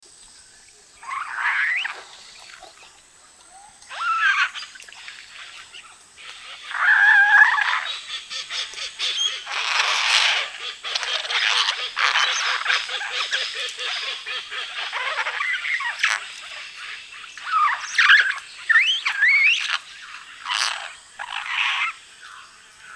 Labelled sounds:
Regent Bowerbird (Sericulus chrysocephalus)
- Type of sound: song
- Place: Duck Creek Road, Queensland, Australia
- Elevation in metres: 900
- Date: 2016-01-04 16:10
- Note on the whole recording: natural vocalization; songs from a young male perched on top of dead tree at the edge of tall rainforest